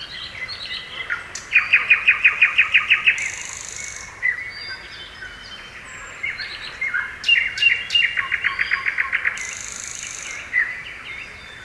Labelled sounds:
Thrush Nightingale (Luscinia luscinia)
- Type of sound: song